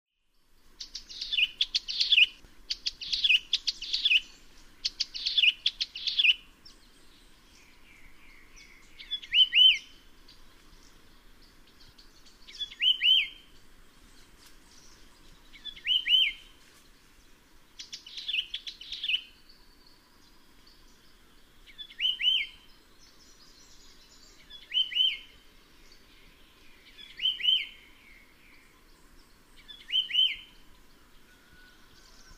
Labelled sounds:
Red-tailed Vanga (Calicalicus madagascariensis)
- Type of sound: call, song
- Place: Ranomafana National Park, Fianarantsoa, Madagascar
- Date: 2012-10-22 08:00